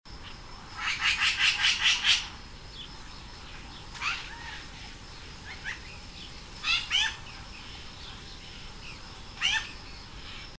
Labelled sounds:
Black-billed Magpie (Pica hudsonia)
- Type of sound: call
- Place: Bassett Park, Washtucna, Adams Co., WA, United States
- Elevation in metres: 309
- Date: 2009-05-22 8:50